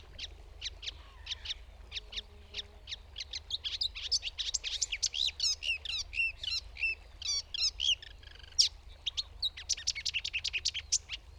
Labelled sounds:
Marsh Warbler (Acrocephalus palustris)
- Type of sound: song